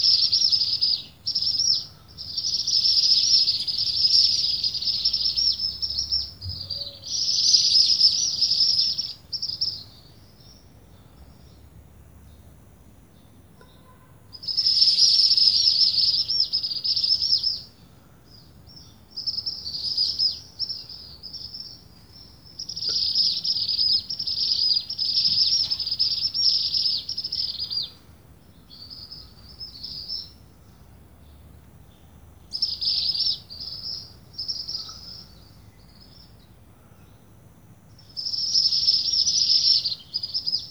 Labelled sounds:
Asian Palm Swift (Cypsiurus balasiensis)
- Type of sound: call